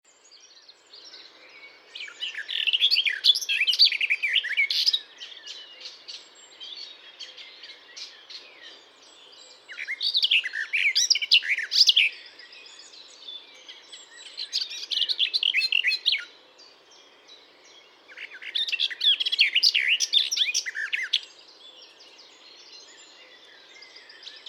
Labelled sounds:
Garden Warbler (Sylvia borin)
- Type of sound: song
- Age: adult
- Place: Geel, Antwerpen, Vlaanderen, Belgium
- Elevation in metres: 10
- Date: 2020-05-07 06:35